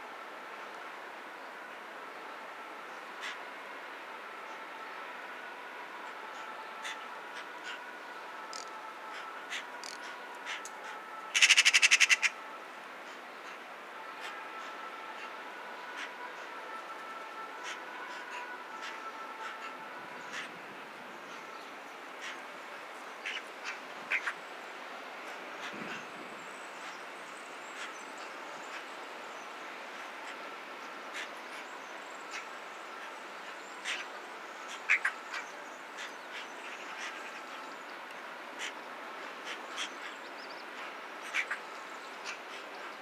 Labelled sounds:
Eurasian Magpie (Pica pica)
- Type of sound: call